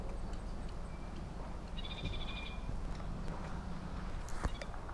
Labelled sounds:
Malherbe's Parakeet (Cyanoramphus malherbi)
- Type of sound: call
- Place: Bealey, Selwyn District, Canterbury, New Zealand
- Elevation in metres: 650
- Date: 2015-04-05 17:00
- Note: Unfortunately the ID was not confirmed by a visual sighting. After analyzing several Orange-fronted Parakeet and Yellow-crowned Parakeet calls, I came to the conclusion that this recording belongs to an OFP. This ID has been backed up by Brent Stephenson